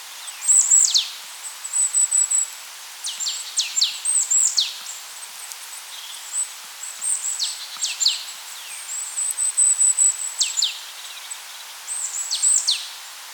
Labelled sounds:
Marsh Tit (Poecile palustris)
- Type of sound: call
- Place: Gmina Turawa (near Zawada), województwo opolskie, Poland
- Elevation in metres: 170
- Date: 2022-01-23 13:30